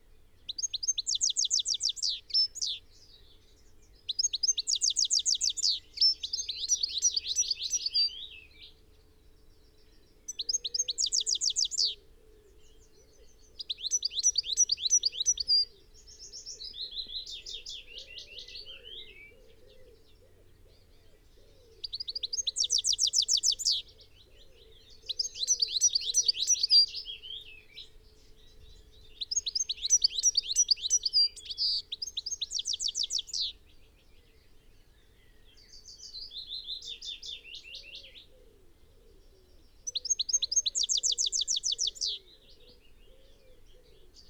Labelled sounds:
European Goldfinch (Carduelis carduelis)
- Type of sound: song